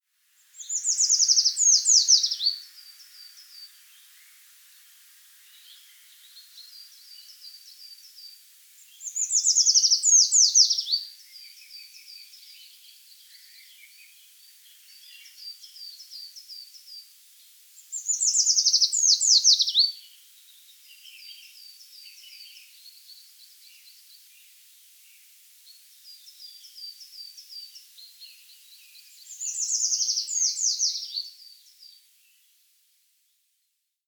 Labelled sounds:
Eurasian Treecreeper (Certhia familiaris)
- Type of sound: song
- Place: Levanger, Levanger, Nord-Trøndelag, Norway
- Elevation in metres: 20
- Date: 2015-04-19 19:00